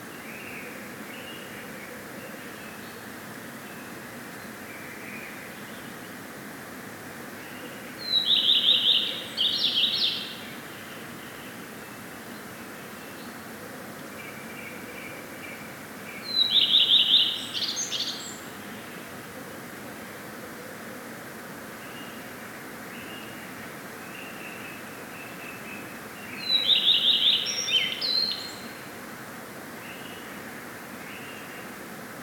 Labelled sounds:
Common Redstart (Phoenicurus phoenicurus)
- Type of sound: song